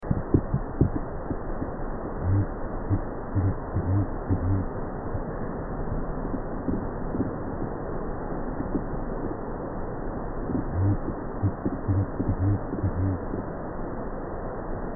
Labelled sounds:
Dusky Grouse (Dendragapus obscurus)
- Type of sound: call
- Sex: male
- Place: Grand Teton National Park (near Moose), Teton, Wyoming, United States
- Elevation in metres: 2000
- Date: 2013-05-16 13:30